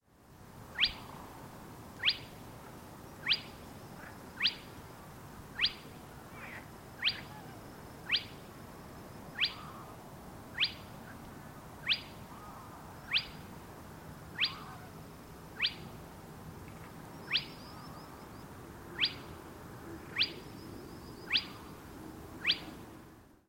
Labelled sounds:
Spotted Crake (Porzana porzana)
- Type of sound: song
- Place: Herxerwaard, Wijhe, Overijssel, Netherlands
- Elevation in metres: 0
- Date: 2012-07-06 22:30